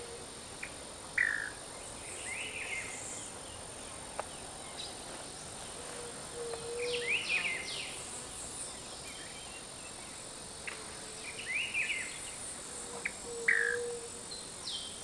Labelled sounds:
Slaty-headed Tody-Flycatcher (Poecilotriccus sylvia)
- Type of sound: call
- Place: Finca Las Nubes, Alta Verapaz, Guatemala
- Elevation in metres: 900
- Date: 2018-05-05 08:00